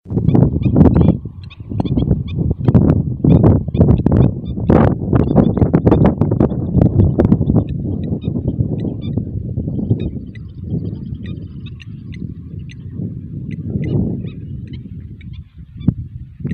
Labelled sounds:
Blacksmith Lapwing (Vanellus armatus)
- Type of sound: call
- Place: TPC sugar plantations, Moshi Rural, Kilimanjaro Region, Tanzania
- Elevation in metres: 700
- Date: 2021-03-13 16:11